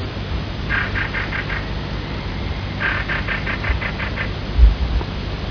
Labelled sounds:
Great Antshrike (Taraba major)
- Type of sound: call
- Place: Cocha Cashu Biological Station, Manu National Park, Peru
- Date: 2001-08-18
- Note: two bursts of calling. Habitat: Evergreen lowland forest, Flood plain forest. Ref: CC3A220